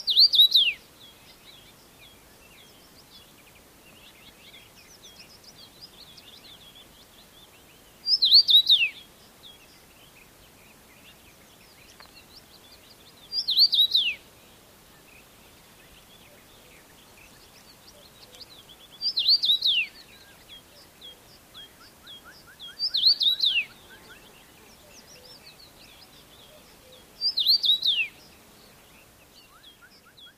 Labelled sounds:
Common Rosefinch (Carpodacus erythrinus)
- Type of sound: song